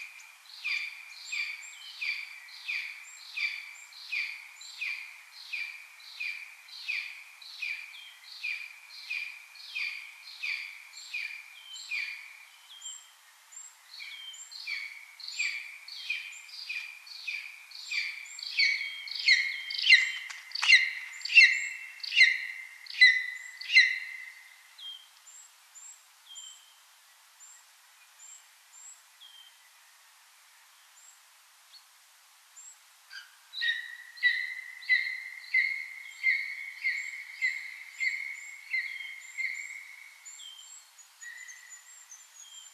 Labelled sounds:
Lesser Spotted Eagle (Clanga pomarina)
- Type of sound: call